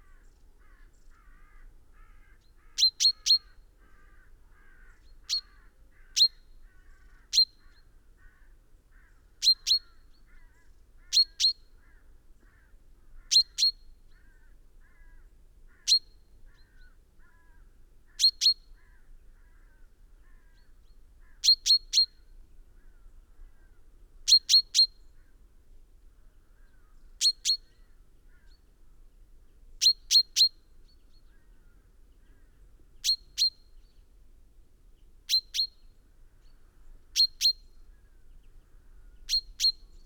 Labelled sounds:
Common Chaffinch (Fringilla coelebs)
- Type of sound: call